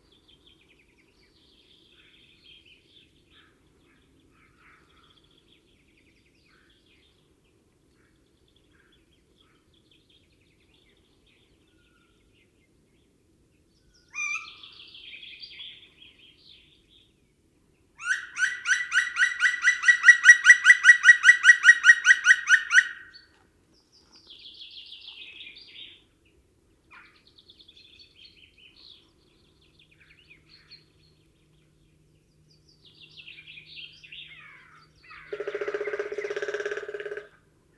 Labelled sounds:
Black Woodpecker (Dryocopus martius)